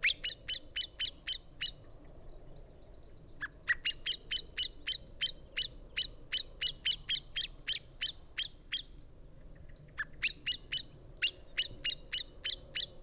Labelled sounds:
Common Blackbird (Turdus merula)